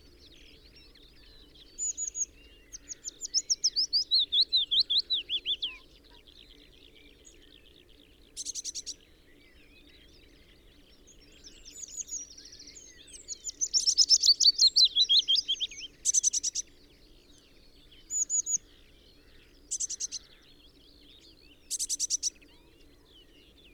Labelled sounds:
Willow Warbler (Phylloscopus trochilus)
- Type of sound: song